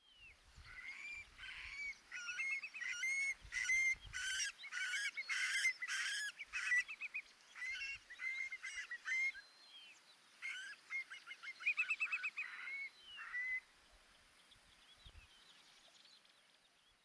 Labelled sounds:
Eurasian Curlew (Numenius arquata)
- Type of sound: flight call
- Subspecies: arquata
- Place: Lagune de Somone, Senegal
- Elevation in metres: 0
- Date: 2015-09-26 08:30